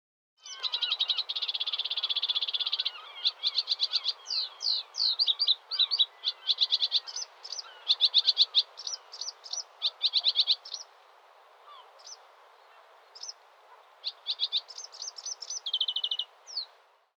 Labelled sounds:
Sedge Warbler (Acrocephalus schoenobaenus)
- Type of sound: song
- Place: Towy River @ Carmarthenshire, Wales, United Kingdom
- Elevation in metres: 0
- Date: 2019-06-04 11:30